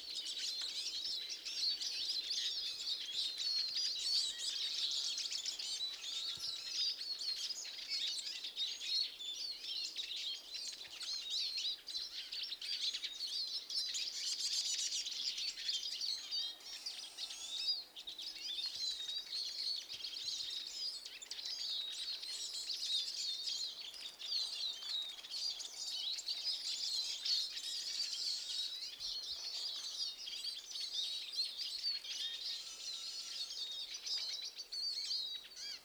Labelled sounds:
Eurasian Siskin (Spinus spinus)